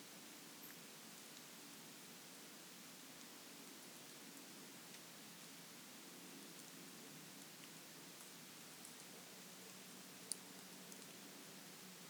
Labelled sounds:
Tawny Owl (Strix aluco)
- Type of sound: song